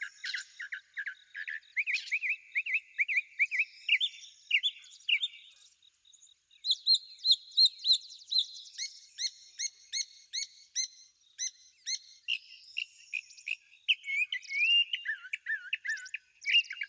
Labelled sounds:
Northern Mockingbird (Mimus polyglottos)
- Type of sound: song